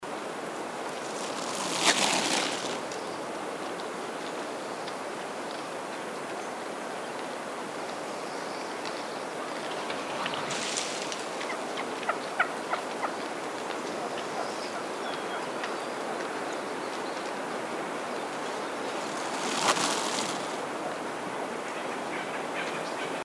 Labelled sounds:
Wild Turkey (Meleagris gallopavo)
- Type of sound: female calling, male display
- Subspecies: merriami
- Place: Madera Canyon, Santa Cruz Co., Arizona, United States
- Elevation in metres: 1500
- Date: 2018-04-12 10:16